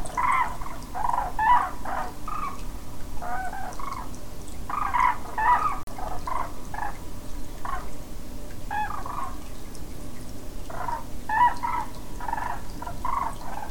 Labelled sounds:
Common Crane (Grus grus)